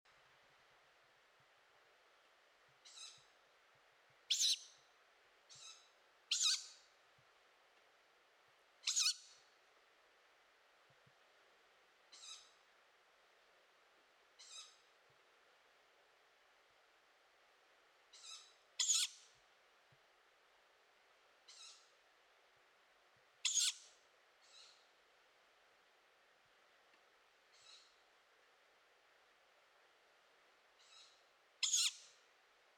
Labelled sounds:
Tawny Owl (Strix aluco)
- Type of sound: begging call, call
- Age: juvenile
- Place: Great Britain, Highland Council, Scotland, United Kingdom
- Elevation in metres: 240
- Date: 2020-06-14 00:04
- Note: This is the same brood as XC570284